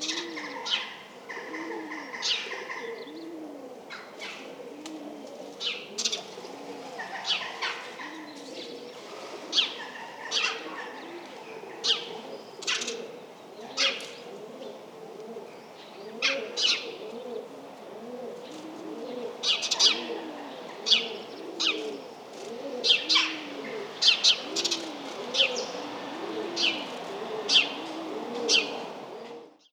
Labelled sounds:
House Sparrow (Passer domesticus)
- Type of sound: call